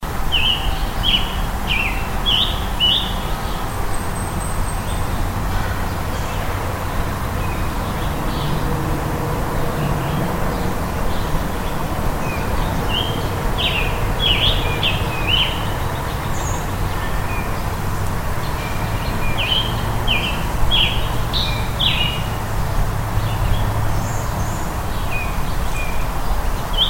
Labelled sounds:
Scarlet Tanager (Piranga olivacea)
- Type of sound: song
- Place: Yard, Croton, New York, United States
- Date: 2015-05-18 16:30